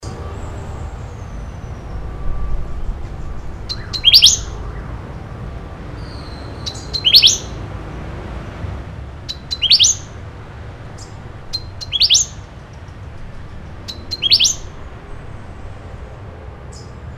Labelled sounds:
Cabanis's Wren (Cantorchilus modestus)
- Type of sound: call
- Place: Inbio parque, Santo Domingo, Heredia, Costa Rica
- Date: 2009-11-08